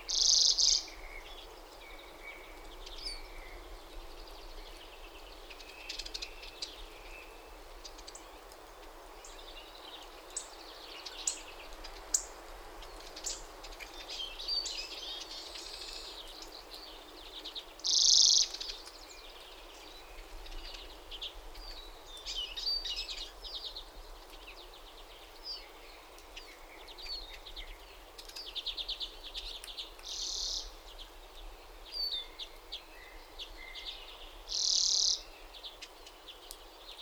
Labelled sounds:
Common Redpoll (Acanthis flammea)
- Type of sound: call